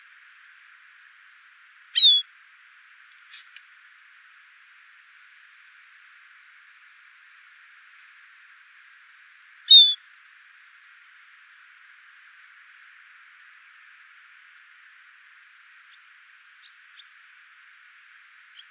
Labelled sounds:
Common Gull (Larus canus)
- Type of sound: call
- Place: Petten, Schagen, North Holland, Netherlands
- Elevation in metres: 10
- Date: 2023-05-17 11:00